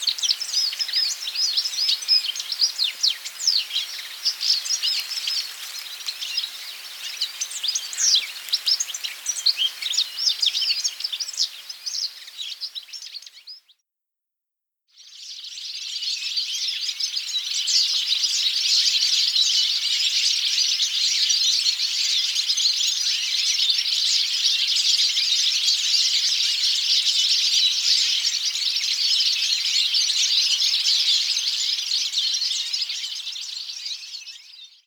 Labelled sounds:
European Goldfinch (Carduelis carduelis)